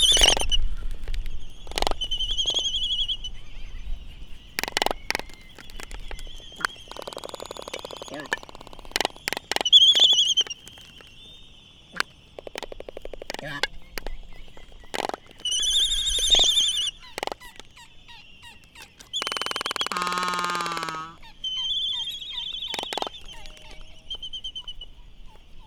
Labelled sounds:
Laysan Albatross (Phoebastria immutabilis)
- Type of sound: call